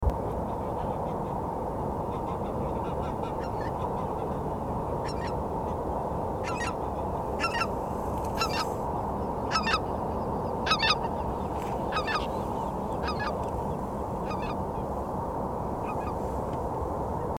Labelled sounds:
Greater White-fronted Goose (Anser albifrons)
- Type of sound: call
- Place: Haarzuilens, Netherlands
- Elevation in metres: 0
- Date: 2009-01-06